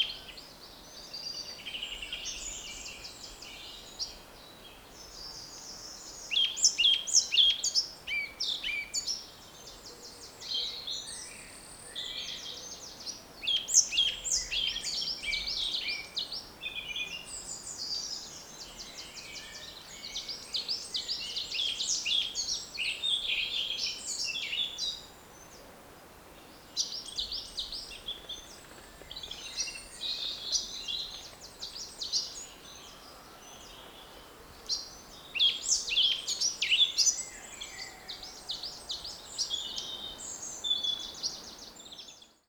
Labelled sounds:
Atlas Pied Flycatcher (Ficedula speculigera)